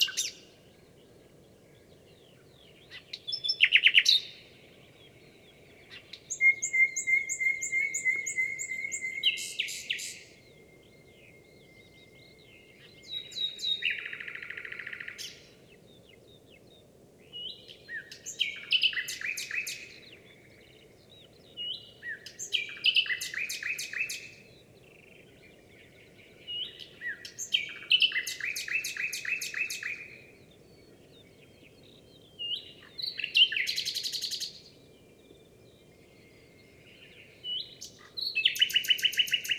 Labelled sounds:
Common Nightingale (Luscinia megarhynchos)
- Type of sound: song
- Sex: male
- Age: adult
- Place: Oberspreewald-Lausitz (near Neu-Seeland), Brandenburg, Germany
- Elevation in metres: 110
- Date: 2023-05-26 03:00
- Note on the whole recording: AUDACITY : Ôté les artefacts